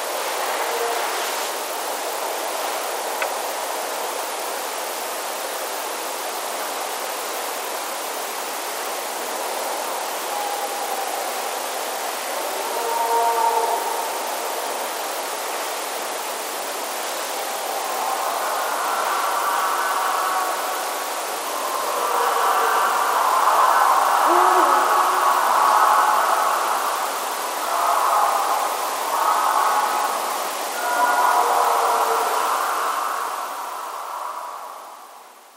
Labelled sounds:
Eurasian Eagle-Owl (Bubo bubo)
- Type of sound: song